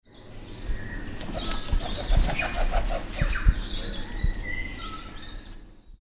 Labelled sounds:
New Zealand Pigeon (Hemiphaga novaeseelandiae)
- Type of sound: wing sounds
- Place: Waipapa Ecological Area, Pureora Forest, North Island, New Zealand
- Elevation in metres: 300
- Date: 2009-04-06 07:30
- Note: Wing sounds of flushed bird